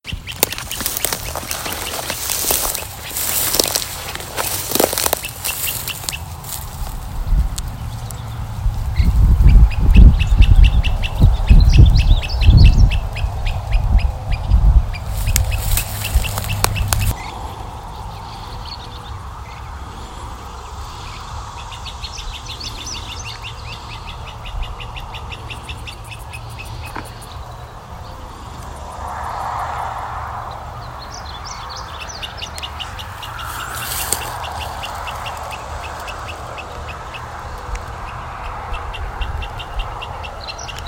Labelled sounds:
Great Crested Flycatcher (Myiarchus crinitus)
- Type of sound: call
- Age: adult
- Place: O'Brien, Haskell County, Texas, United States
- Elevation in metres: 480
- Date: 2020-06-20 19:30
- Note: Amplified. Large deciduous trees in a neighborhood in a very small town